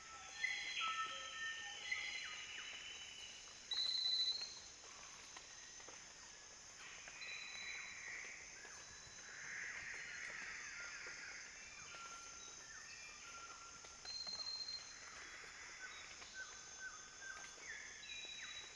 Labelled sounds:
Standardwing (Semioptera wallacii)
- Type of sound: song